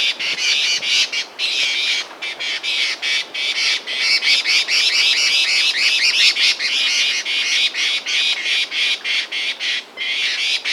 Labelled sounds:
Steere's Liocichla (Liocichla steerii)
- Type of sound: call